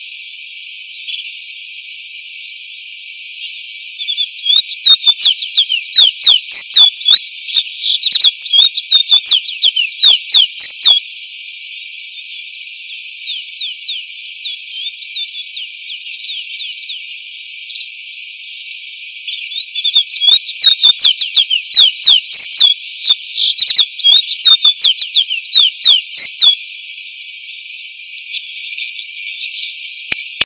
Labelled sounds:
Chestnut-bellied Seed Finch (Sporophila angolensis)
- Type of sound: song